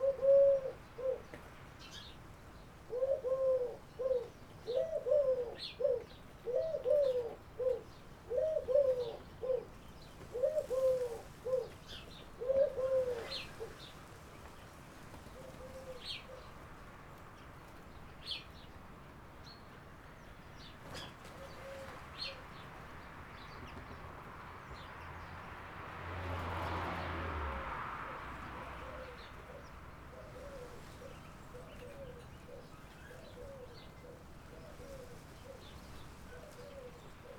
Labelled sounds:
Eurasian Collared Dove (Streptopelia decaocto)
- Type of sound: call